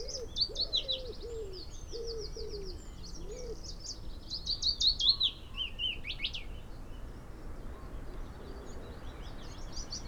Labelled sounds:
Willow Warbler (Phylloscopus trochilus)
- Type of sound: song